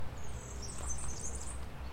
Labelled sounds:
European Serin (Serinus serinus)
- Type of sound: call, subsong
- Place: Baix Camp (near Cambrils), Tarragona, Catalunya, Spain
- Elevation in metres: 0
- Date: 2020-06-13 11:30